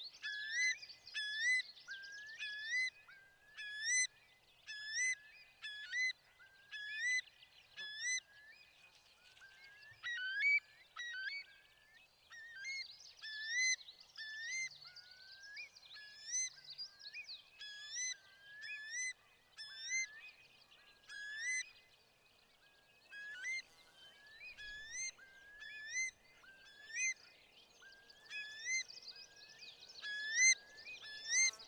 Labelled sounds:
Eurasian Curlew (Numenius arquata)